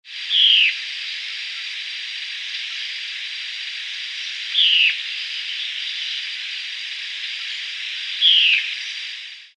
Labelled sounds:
Euler's Flycatcher (Lathrotriccus euleri)
- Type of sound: song
- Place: Acambuco, Tartagal, Salta, Argentina
- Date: 2005-07-10